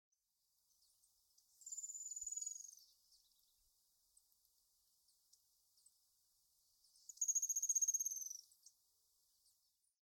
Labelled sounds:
White-barred Piculet (Picumnus cirratus)
- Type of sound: song
- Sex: female
- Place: San Salvador de Jujuy, Doctor Manuel Belgrano, Jujuy, Argentina
- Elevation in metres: 1400
- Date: 2018-04-12 10:00
- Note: Picumnus cirratus ventral punteado, NO barrado y No acelado